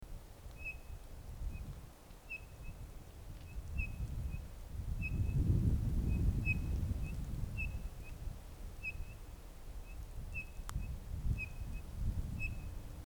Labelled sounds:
Townsend's Solitaire (Myadestes townsendi)
- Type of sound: call
- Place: Lyons, Boulder, Colorado, United States
- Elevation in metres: 1600
- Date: 2014-01-14 00:00
- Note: Two birds calling, one relatively close, one farther away. A bit of wind noise is audible; so one could filter out low frequency and amplify resulting recording (however, this recording is unaltered from the original). In scrubby foothills; light snow falling, overcast, -1 degree Celsius, with light wind